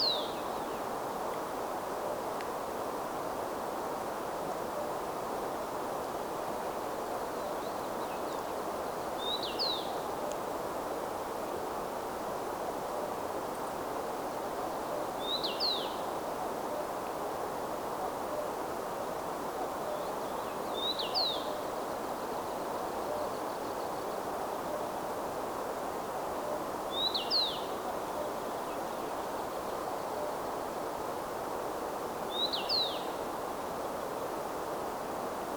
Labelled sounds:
Common Rosefinch (Carpodacus erythrinus)
- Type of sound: song